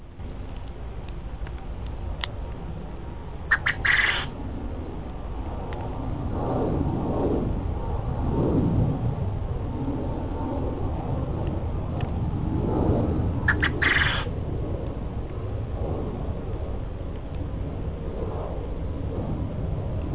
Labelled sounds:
Japanese Quail (Coturnix japonica)
- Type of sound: song
- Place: Chatzenzee, Regensdorf, Switzerland
- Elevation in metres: 100
- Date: 2009-05-27 18:00
- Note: escaped captive bird, sorry for the background noise